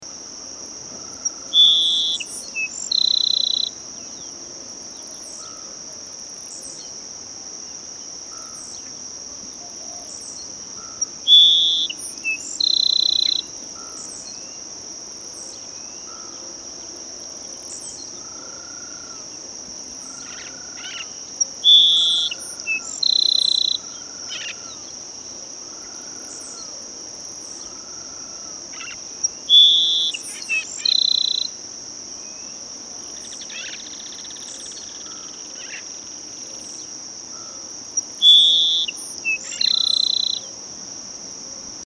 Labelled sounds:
Grassland Sparrow (Ammodramus humeralis)
- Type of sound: song
- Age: adult
- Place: Canas, State of São Paulo, Brazil
- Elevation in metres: 500
- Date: 2022-01-02 07:00